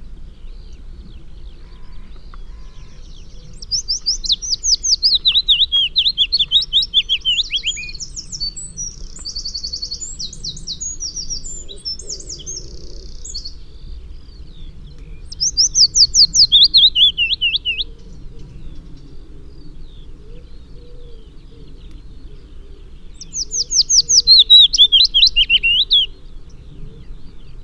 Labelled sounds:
Willow Warbler (Phylloscopus trochilus)
- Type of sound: song